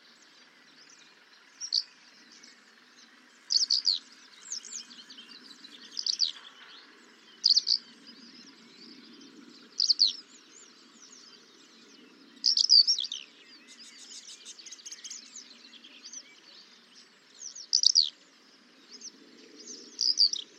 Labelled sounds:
Eurasian Skylark (Alauda arvensis)